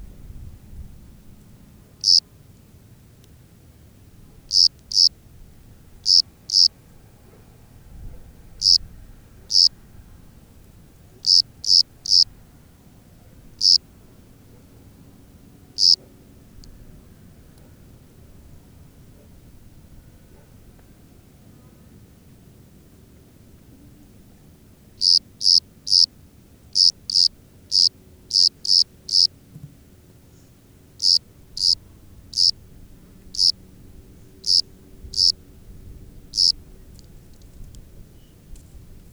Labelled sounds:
Eumodicogryllus bordigalensis
- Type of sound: calling song